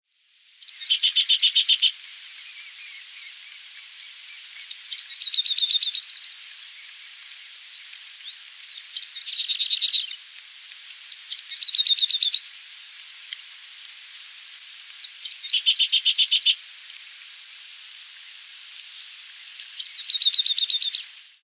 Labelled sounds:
Grass Wren (Cistothorus platensis)
- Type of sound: song
- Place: Saladillo-Meridiano Road, Buenos Aires, Argentina
- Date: 2005-12-05